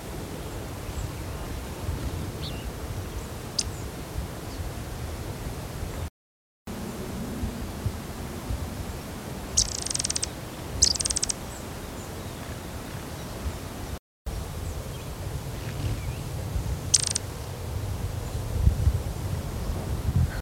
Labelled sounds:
Blue-headed Sapphire (Chrysuronia grayi)